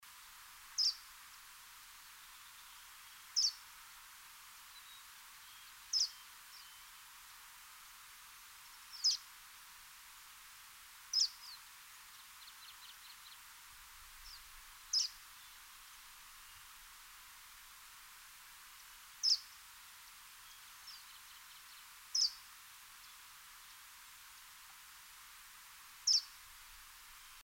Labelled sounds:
Verdin (Auriparus flaviceps)
- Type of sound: call
- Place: Kartchner Caverns, Cochise County, Arizona, United States
- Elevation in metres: 1400
- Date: 2016-08-14 06:00